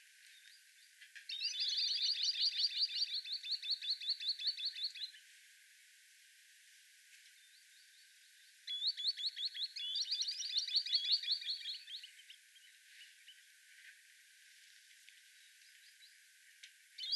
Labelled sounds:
Green Sandpiper (Tringa ochropus)
- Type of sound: call
- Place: Bassa de les Olles, Parc Natural del Delta de l'Ebre, Tarragona, Catalonia, Spain
- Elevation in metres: 0
- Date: 2020-03-08 18:30